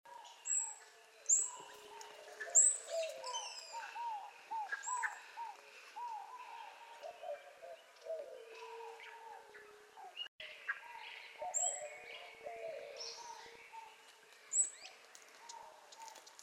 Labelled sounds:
Rufous-backed Thrush (Turdus rufopalliatus)
- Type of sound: call
- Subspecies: rufopalliatus
- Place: Cañón Cieneguilla, Alamos, Sonora, MX, Mexico
- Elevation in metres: 400
- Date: 2018-05-14 06:28